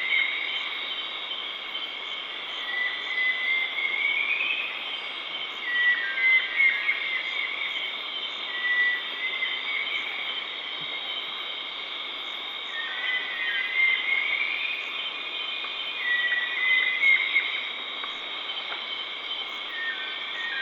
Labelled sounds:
Hook-billed Kingfisher (Melidora macrorrhina)
- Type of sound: song